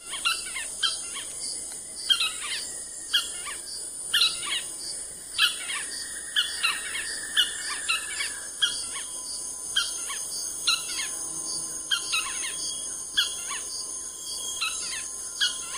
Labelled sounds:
Ruddy Spinetail (Synallaxis rutilans)
- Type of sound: call
- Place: Cristalino Jungle Lodge, MT, Brazil
- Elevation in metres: 260
- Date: 2017-09-06 17:30